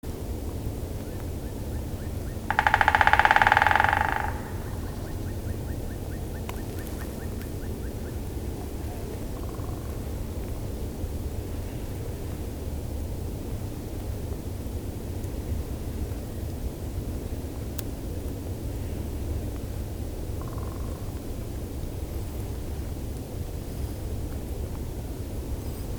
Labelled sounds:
White-backed Woodpecker (Dendrocopos leucotos)
- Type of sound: drumming
- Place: Novocheboksarsk, gorod Novocheboksarsk, Chuvashia, Russian Federation
- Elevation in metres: 80
- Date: 2014-03-23 10:30